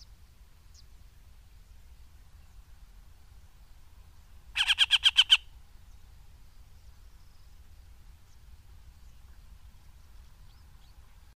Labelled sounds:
Montagu's Harrier (Circus pygargus)
- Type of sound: alarm call